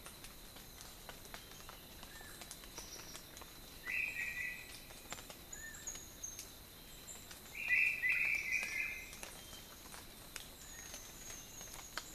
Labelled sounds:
Brown Tinamou (Crypturellus obsoletus)
- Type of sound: song